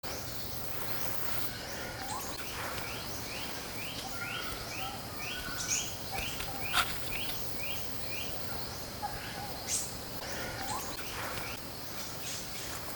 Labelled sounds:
Rufous Paradise Flycatcher (Terpsiphone cinnamomea)
- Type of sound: song
- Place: Puerto Galera, Oriental Mindoro, MIMAROPA, Philippines
- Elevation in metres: 340
- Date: 2016-10-10 08:00